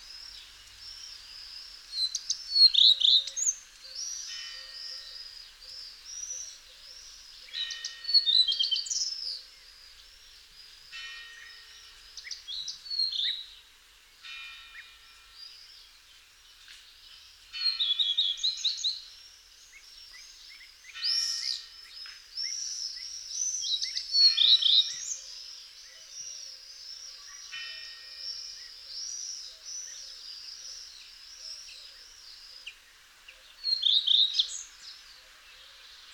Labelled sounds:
Common Redstart (Phoenicurus phoenicurus)
- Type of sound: song